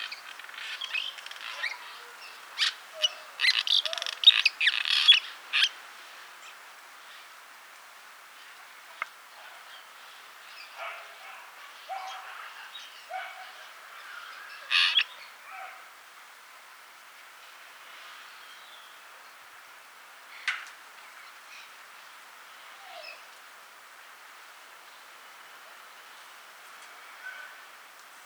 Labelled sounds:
American Cliff Swallow (Petrochelidon pyrrhonota)
- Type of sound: call